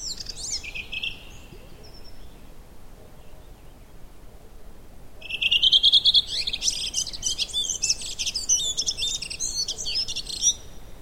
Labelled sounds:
Redwing (Turdus iliacus)
- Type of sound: song